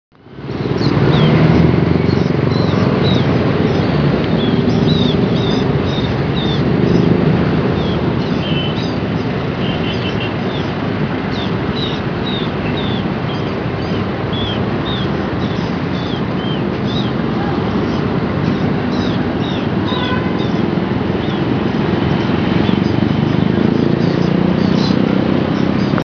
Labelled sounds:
Whiskered Tern (Chlidonias hybrida)
- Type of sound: call
- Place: Manila, Metro Manila, Philippines
- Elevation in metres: 10
- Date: 2014-01-14 14:16
- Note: A small group of terns were flying just above the water at a stretch near the river's mouth. Head looks like a Chlidonias hybrida, although nearby birds look like C leucopterus